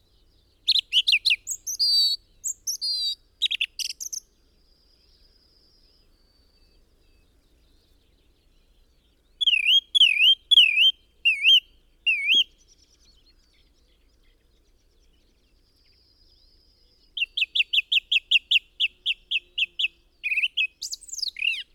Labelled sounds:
Song Thrush (Turdus philomelos)
- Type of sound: song